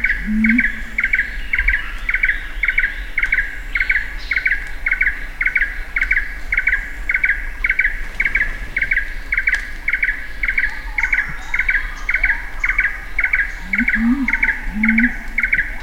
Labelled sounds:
Blue-eared Barbet (Psilopogon duvaucelii)
- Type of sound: song